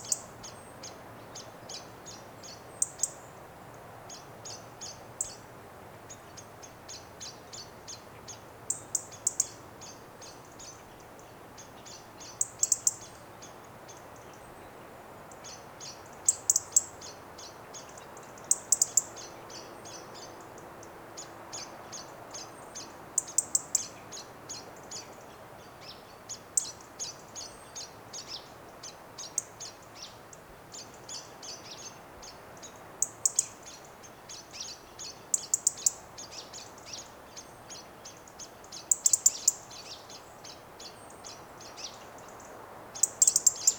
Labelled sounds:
European Robin (Erithacus rubecula)
- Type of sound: call